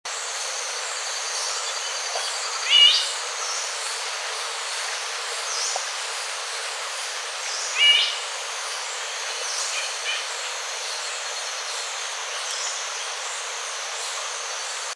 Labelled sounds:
Grey-eyed Bulbul (Iole propinqua)
- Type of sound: song
- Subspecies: simulator
- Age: adult
- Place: Deo Nui San Pass, Di Linh, Vietnam
- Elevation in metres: 1200
- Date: 2023-03-20 10:00